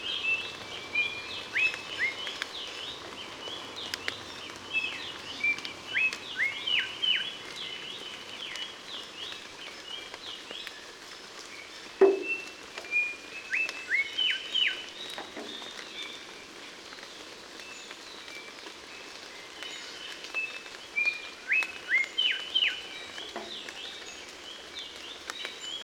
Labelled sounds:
Grey Whistler (Pachycephala simplex)
- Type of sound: song